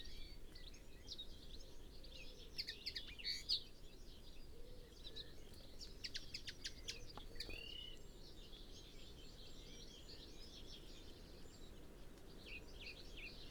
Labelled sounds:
Common Linnet (Linaria cannabina)
- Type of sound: call, flight call, song
- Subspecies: cannabina
- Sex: male
- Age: adult
- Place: Ryedale District (near Helperthorpe), North Yorkshire, England, United Kingdom
- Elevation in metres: 80
- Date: 2020-06-14 08:25